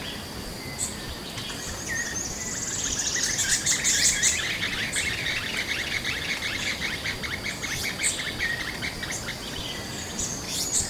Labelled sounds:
Yellow Tyrannulet (Capsiempis flaveola)
- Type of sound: song
- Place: PP Urugua-i, Misiones, Argentina
- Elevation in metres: 320
- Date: 2018-12-02 09:30